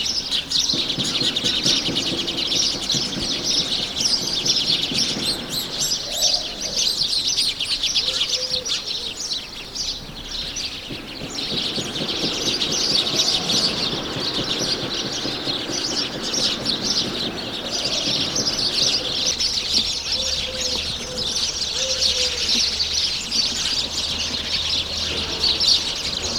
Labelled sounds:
House Sparrow (Passer domesticus)